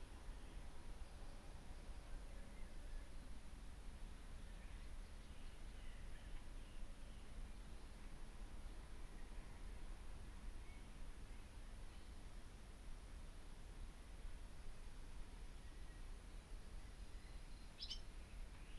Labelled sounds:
Barn Swallow (Hirundo rustica)